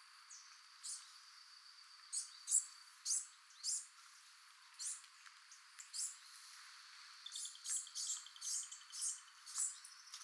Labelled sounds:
Three-striped Warbler (Basileuterus tristriatus)
- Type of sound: call